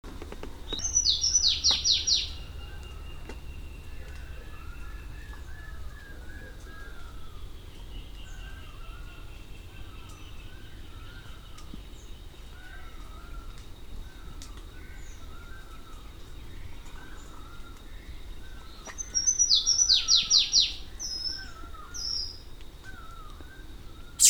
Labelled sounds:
Flavescent Warbler (Myiothlypis flaveola)
- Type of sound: song
- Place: Boa Nova, BA - dry forest, Brazil
- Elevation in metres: 650
- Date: 2002-07-25 06:45
- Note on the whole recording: mata de cipó